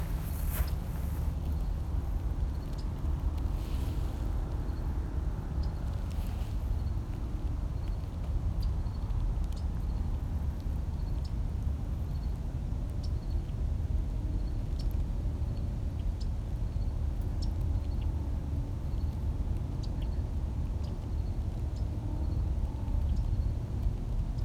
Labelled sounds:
Myrtle Warbler (Setophaga coronata)
- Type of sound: call
- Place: Boyd Lake State Park, Larimer County, Colorado, United States
- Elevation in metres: 1500
- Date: 2017-10-01 18:20
- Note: Calls from a couple of transient birds (during fall migration) in a Russian Olive tree. Unmodified recording